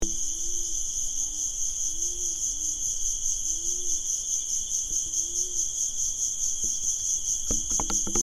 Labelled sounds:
Band-tailed Pigeon (Patagioenas fasciata)
- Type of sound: song
- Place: Andes, Heliconia, Antioquia, Colombia
- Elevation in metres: 1900
- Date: 2017-07-02 08:30
- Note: Same male as XC494321